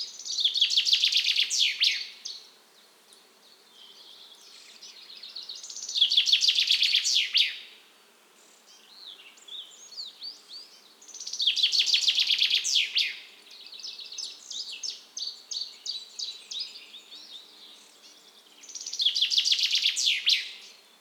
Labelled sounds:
Common Chaffinch (Fringilla coelebs)
- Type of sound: song